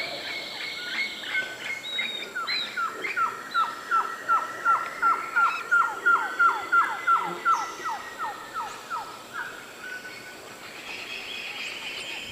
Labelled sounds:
Green-backed Trogon (Trogon viridis)
- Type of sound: song